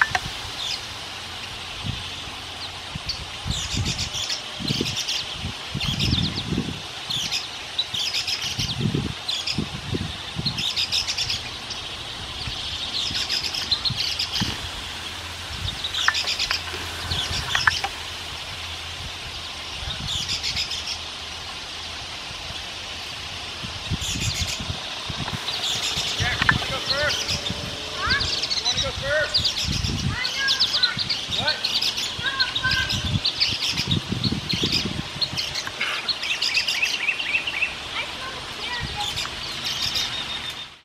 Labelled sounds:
Brown-headed Nuthatch (Sitta pusilla)
- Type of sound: call
- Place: Cape Henlopen SP, Sussex County, Delaware, United States
- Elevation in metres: 0
- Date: 2015-07-26 09:45